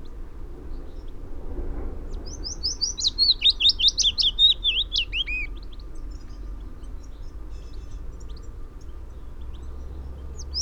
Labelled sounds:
Willow Warbler (Phylloscopus trochilus)
- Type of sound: call